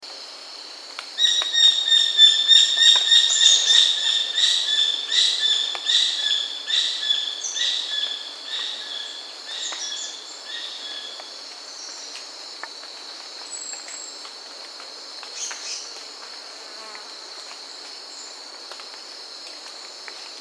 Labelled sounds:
Collared Kingfisher (Todiramphus chloris)
- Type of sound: flight call
- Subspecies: chloris
- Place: Gunung Rinjani, above Senaru, Lombok, West Nusa Tenggara, Indonesia
- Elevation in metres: 900
- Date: 2012-11-13 15:07
- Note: Probably the same bird as XC166850